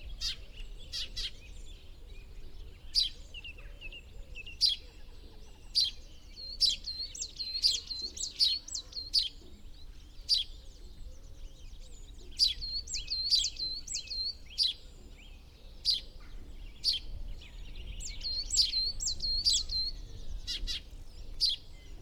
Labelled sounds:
Coal Tit (Periparus ater)
- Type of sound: call